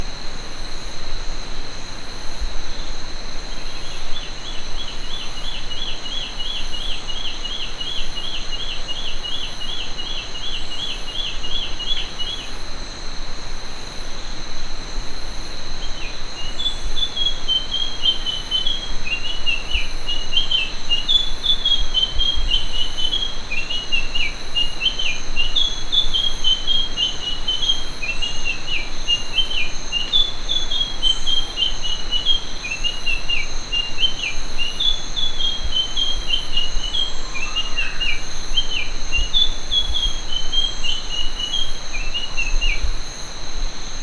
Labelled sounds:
Large-billed Gerygone (Gerygone magnirostris)
- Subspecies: rosseliana
- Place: Base of Mt Rui, Sudest/Tagula, Milne Bay Province, Papua New Guinea
- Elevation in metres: 110
- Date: 2012-11-22 09:00
- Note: Good forest at base of Mt Riu. Two birds came in and responded strongly to mimicry. One recorded here. Amplified slightly